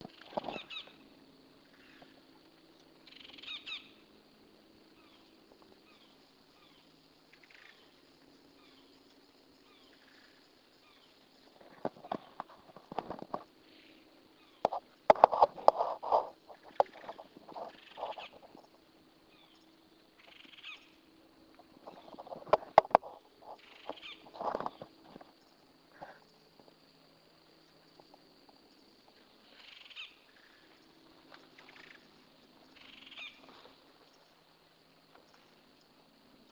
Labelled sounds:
Yellow-tufted Woodpecker (Melanerpes cruentatus)
- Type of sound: flight call
- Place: Rio Tigre (near Santa Rosa), Pastaza, Pastaza, Ecuador
- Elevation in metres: 190
- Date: 2007-05-01 08:00